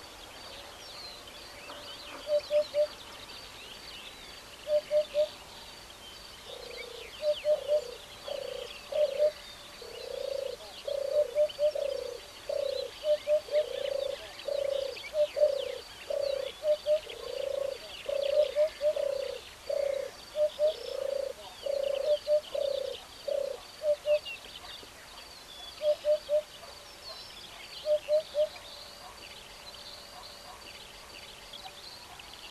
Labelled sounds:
Eurasian Hoopoe (Upupa epops)
- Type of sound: song